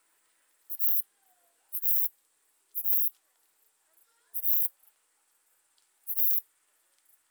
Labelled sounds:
Alpine Saddle-backed Bush-cricket (Ephippiger terrestris)
- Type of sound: calling song
- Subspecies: terrestris
- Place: Arrondissement de Nice (near Valdeblore), Alpes-Maritimes, Provence-Alpes-Côte d'Azur, France
- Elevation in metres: 1500
- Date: 2023-08-25 21:00